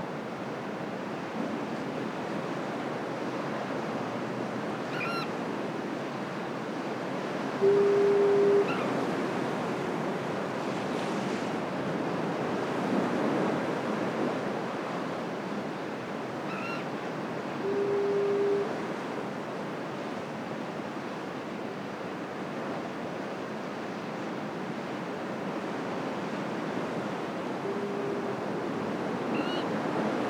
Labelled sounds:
Surfbird (Calidris virgata)
- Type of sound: call